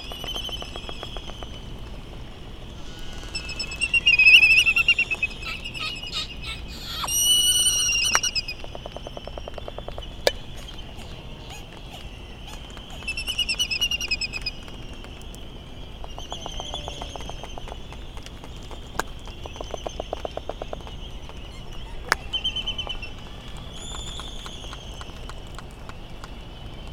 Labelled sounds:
Laysan Albatross (Phoebastria immutabilis)